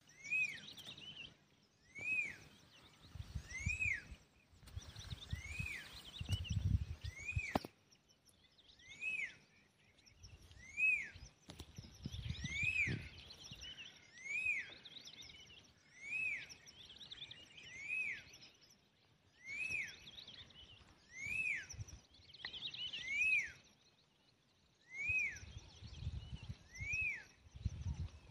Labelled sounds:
Friedmann's Lark (Mirafra pulpa)
- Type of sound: song
- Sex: male
- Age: adult
- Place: Babu's camp, Mkomazi National park, Tanzania
- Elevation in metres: 800
- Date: 2022-12-26 7:46